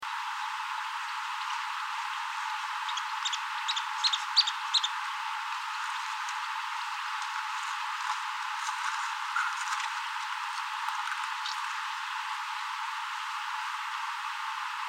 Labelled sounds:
White-throated Tyrannulet (Mecocerculus leucophrys)
- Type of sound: song
- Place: Termas de Papallacta, Napo, Ecuador
- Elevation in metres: 3500
- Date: 2014-07-11 08:00